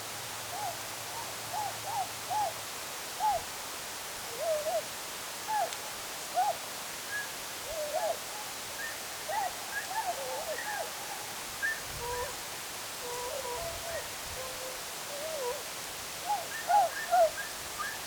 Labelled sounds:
Tundra Swan (Cygnus columbianus)
- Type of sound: nocturnal flight call
- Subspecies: bewickii
- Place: Arrondissement de Montbard (near Chassey), Côte-d'Or, Bourgogne-Franche-Comté, France
- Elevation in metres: 320
- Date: 2022-12-08 04:44